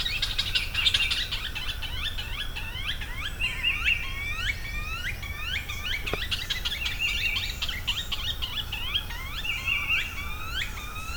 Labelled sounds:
Northern Barred Woodcreeper (Dendrocolaptes sanctithomae)
- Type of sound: song